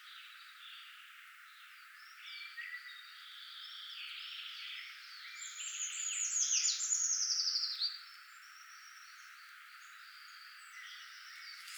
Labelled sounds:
Eurasian Treecreeper (Certhia familiaris)
- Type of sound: song